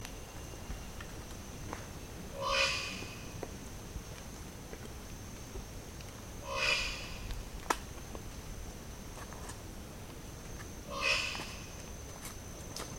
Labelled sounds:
Masked Shining Parrot (Prosopeia personata)
- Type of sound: call
- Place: Colo-y-Suva, Fiji
- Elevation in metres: 170
- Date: 2010-07-18